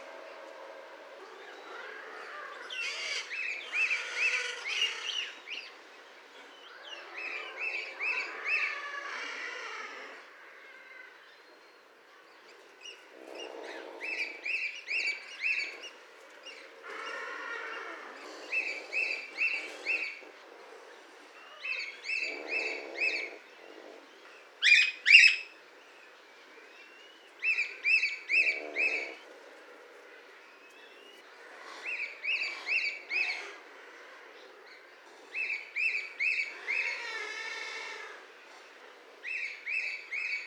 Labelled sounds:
Common Murre (Uria aalge)
- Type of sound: call